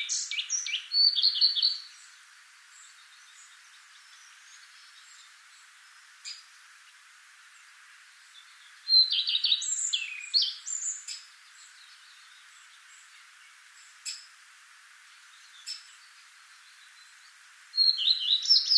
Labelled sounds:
Common Redstart (Phoenicurus phoenicurus)
- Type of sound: Song